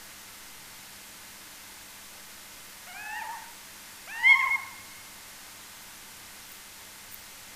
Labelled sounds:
Little Owl (Athene noctua)
- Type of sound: call
- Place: Saint-Vincent-sur-Jard, Vendée, Pays de la Loire, France
- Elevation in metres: 10
- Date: 2021-10-18 20:52
- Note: SM4 ; Pre-Amp: 26 dB; Gain: 16 dB; HPF: 1 kHz